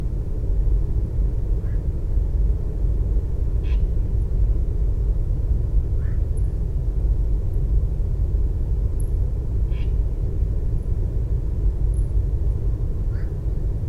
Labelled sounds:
Purple Heron (Ardea purpurea)
- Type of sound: nocturnal flight call
- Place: Devesa de L'Albufera, Valencia, Spain
- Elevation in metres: 0
- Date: 2022-03-29 01:30